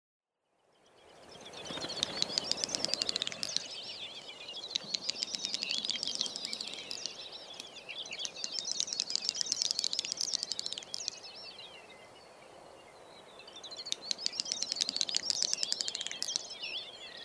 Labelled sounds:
Great Snipe (Gallinago media)
- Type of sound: lekking display mail
- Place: Rindal, Møre og Romsdal, Norway
- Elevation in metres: 420
- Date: 2016-06-01 01:40